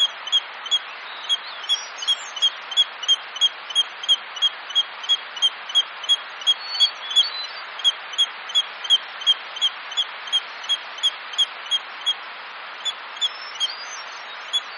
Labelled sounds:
Spotted Sandpiper (Actitis macularius)
- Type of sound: alarm call